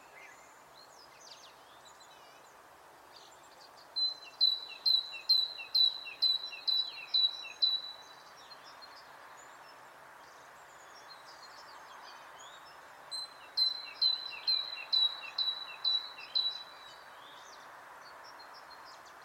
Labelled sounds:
Great Tit (Parus major)